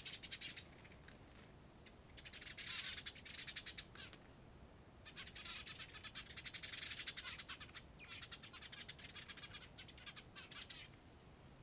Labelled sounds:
Eurasian Tree Sparrow (Passer montanus)